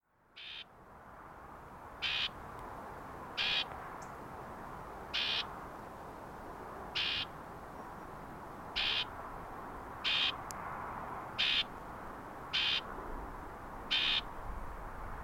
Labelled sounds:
Common Whitethroat (Curruca communis)
- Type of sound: alarm call
- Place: Lichfield District (near Hilton), Staffordshire, England, United Kingdom
- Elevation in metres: 110
- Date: 2020-07-17 09:00
- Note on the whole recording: Agitation calls from bird in hedge in farmland; food gathering. One of several in immediate vicinity. Also Common Buzzard